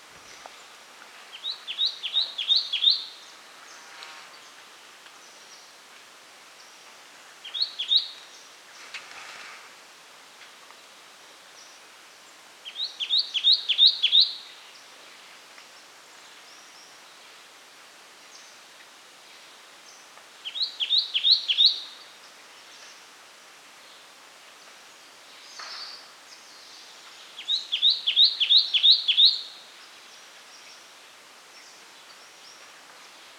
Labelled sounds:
Black-eared Shrike-babbler (Pteruthius melanotis)
- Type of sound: song